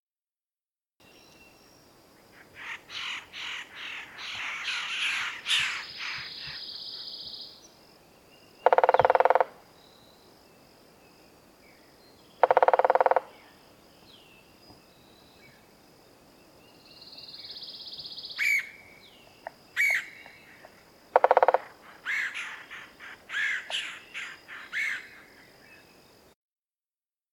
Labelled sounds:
Red-headed Woodpecker (Melanerpes erythrocephalus)
- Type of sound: call, drumming
- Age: adult
- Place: Mayo, Lafayette County, Florida, United States
- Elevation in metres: 10
- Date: 2021-04-13 08:30
- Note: One second silence inserted at beginning and end of recording. Birds were "querr" calling. drumming, and displaying territorial aggression with much chasing and vocalizing, all in vicinity of a nest cavity in area with many nesting pairs